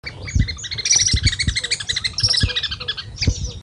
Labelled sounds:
Scarlet-backed Woodpecker (Veniliornis callonotus)
- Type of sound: song
- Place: Bosque de Pómac, north of Chiclayo, Lambayeque, Peru
- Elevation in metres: 70
- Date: 2007-04-14 9:00